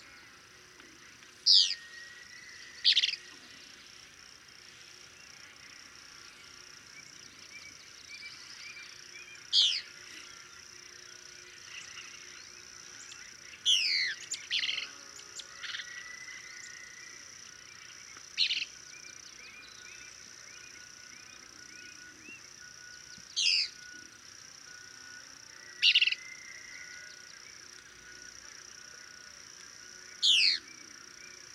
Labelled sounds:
Plain-crested Elaenia (Elaenia cristata)
- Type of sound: song